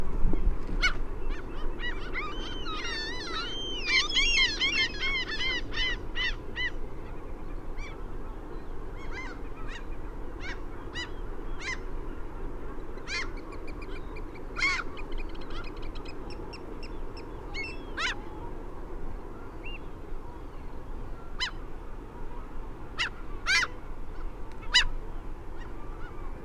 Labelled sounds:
Common Gull (Larus canus)
- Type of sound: call, flight call
- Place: Suffolk Coastal District, Suffolk, England, United Kingdom
- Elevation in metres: 0
- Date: 2010-05-06 04:30
- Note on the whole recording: Mew gull calls ... not filtered ... parabolic ... background noise